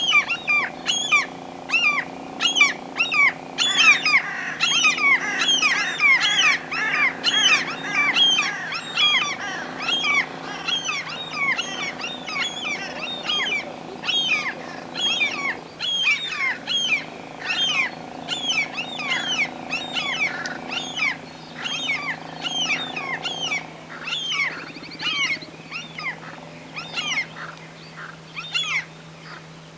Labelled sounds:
Common Gull (Larus canus)